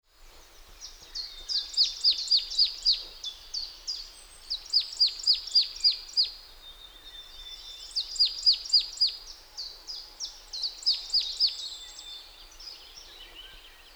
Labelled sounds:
Marsh Tit (Poecile palustris)
- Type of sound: song
- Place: Gmina Iłowo-Osada (near Iłowo-Osada), Działdowo County, Warmian-Masurian Voivodeship, Poland
- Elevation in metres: 160
- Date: 2017-04-08 08:30